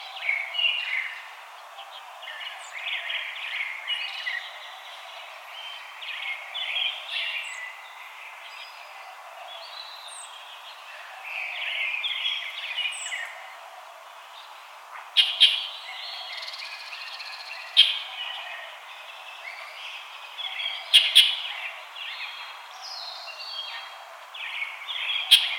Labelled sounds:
Pale Thrush (Turdus pallidus)